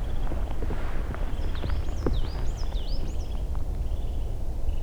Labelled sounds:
Coal Tit (Periparus ater)
- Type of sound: song
- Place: WANNE Eglise (near Trois-Ponts), Liège, Région Wallonne, Belgium
- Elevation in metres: 480
- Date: 2023-02-15 11:00